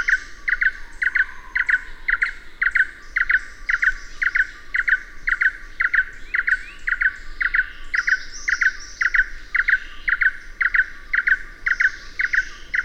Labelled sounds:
Blue-eared Barbet (Psilopogon duvaucelii)
- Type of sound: song